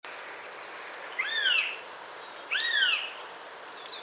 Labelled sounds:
Northern Goshawk (Accipiter gentilis)
- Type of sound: call
- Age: adult
- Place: Geel, Antwerpen, Vlaanderen, Belgium
- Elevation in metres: 20
- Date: 2020-11-11 12:40
- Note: Resident pair